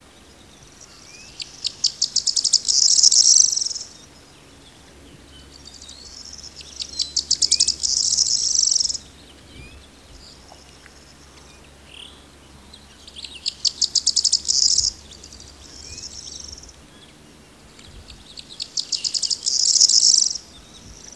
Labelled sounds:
Corn Bunting (Emberiza calandra)
- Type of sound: song
- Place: Lago di Perotto, Magliano in Toscana, Grosseto, Italy
- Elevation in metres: 80
- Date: 2007-03-16 17:30